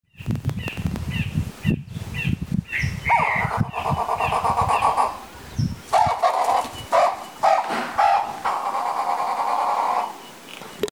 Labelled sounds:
Bare-faced Go-away-bird (Crinifer personatus)
- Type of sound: call
- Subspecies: leopoldi
- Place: Akagera National Park, Rwanda
- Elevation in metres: 1400
- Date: 2010-04-08 08:20